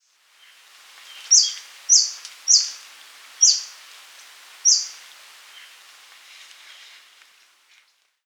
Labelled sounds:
Hume's Leaf Warbler (Phylloscopus humei)
- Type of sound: call
- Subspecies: mandellii
- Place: Phu Chi Dao, Wiang Kaen District, Chiang Rai, Thailand
- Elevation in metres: 1600
- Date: 2023-12-17 10:56